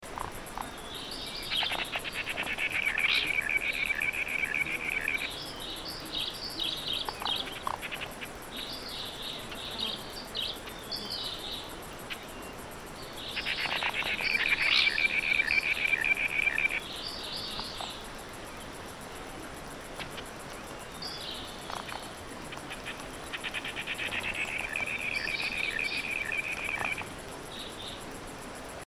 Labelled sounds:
Cape Batis (Batis capensis)
- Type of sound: call, song
- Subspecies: dimorpha
- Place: Minunu Hut, Mt. Mulanje, Southern Region, Malawi
- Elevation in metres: 2000
- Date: 2023-09-30